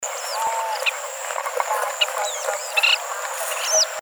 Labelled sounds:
Red-throated Pipit (Anthus cervinus)
- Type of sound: call
- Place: Ang Trapeang Thmaw, Cambodia
- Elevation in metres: 20
- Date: 2013-03-14 07:25